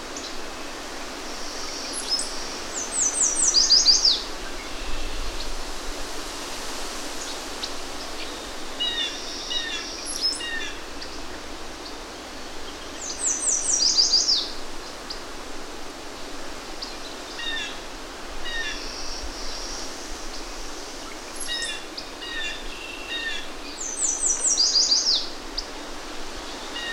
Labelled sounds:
Blue Jay (Cyanocitta cristata)
- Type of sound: call